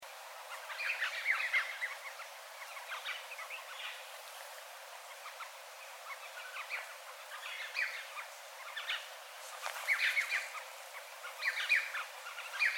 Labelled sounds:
Masked Laughingthrush (Pterorhinus perspicillatus)
- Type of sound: call, song
- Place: Paiyashan, Shenzhen Shi, Guangdong Sheng, China
- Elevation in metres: 40
- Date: 2014-03-09 08:00